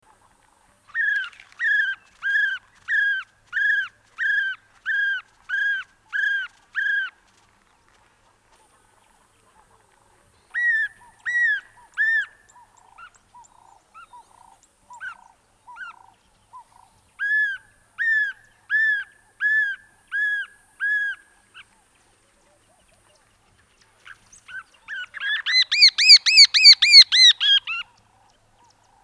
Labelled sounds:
Abyssinian Scimitarbill (Rhinopomastus minor)
- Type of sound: call, song
- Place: Negele - Soda Road, 11 km west of Hudet, Ethiopia
- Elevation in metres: 850
- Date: 2015-01-05 09:45
- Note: song? and calls from the same pair as in XC266409